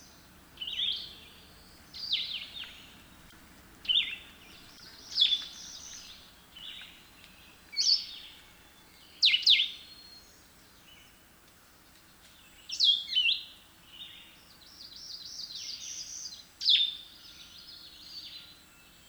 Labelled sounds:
Blue-headed Vireo (Vireo solitarius)
- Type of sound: song